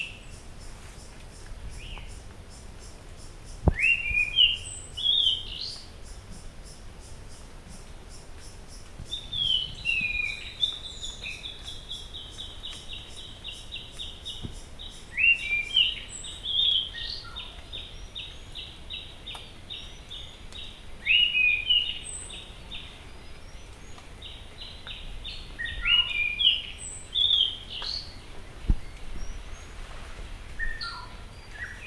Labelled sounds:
Abyssinian Ground Thrush (Geokichla piaggiae)
- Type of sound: song